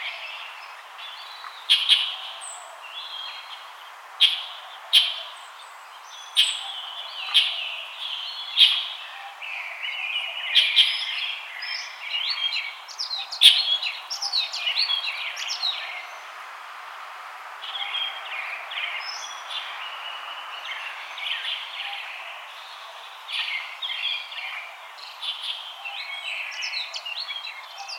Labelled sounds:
Pale Thrush (Turdus pallidus)